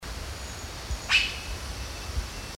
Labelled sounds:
Makira Honeyeater (Meliarchus sclateri)
- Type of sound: call
- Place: mid Baranaigasi Ridge, Makira, Solomon Islands
- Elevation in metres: 550
- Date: 2006-12-04 11:10
- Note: Tape ref. A 43